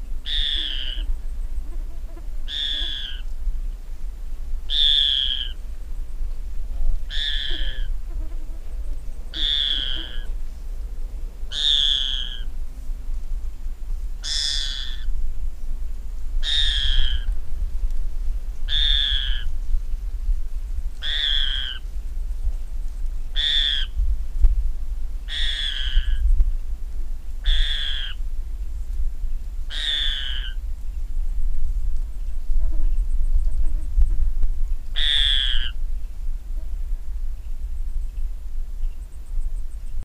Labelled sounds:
Ocellated Crake (Micropygia schomburgkii)
- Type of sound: song